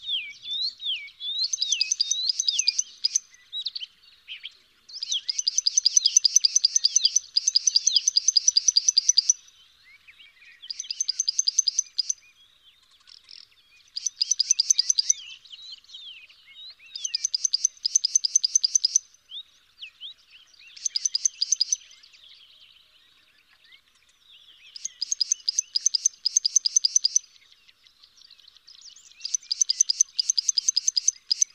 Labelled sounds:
Black-chested Prinia (Prinia flavicans)
- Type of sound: song